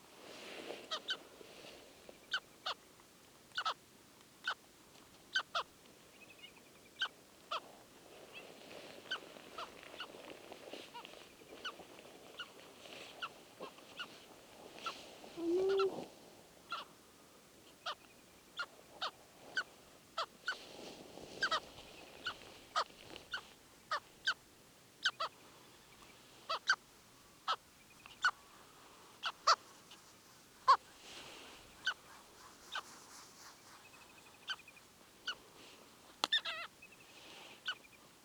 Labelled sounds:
Parasitic Jaeger (Stercorarius parasiticus)